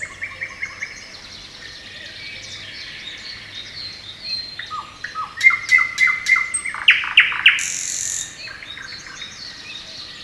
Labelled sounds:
Thrush Nightingale (Luscinia luscinia)
- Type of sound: song